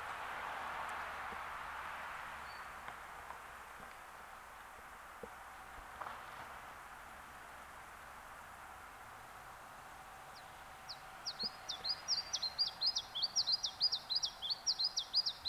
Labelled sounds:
Common Chiffchaff (Phylloscopus collybita)
- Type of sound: song